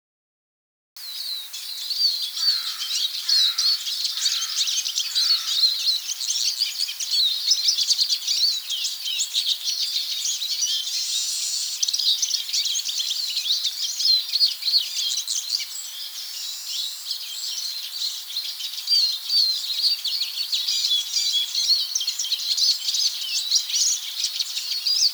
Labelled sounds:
Eurasian Siskin (Spinus spinus)
- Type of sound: call, flight call, song
- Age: adult
- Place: Landsberg (near Hofstetten), Upper Bavaria, Bavaria, Germany
- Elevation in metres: 700
- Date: 2023-03-11 09:42
- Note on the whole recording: a flock of Siskins (ca. 20), sitting in and flyling between big spruces sing and call together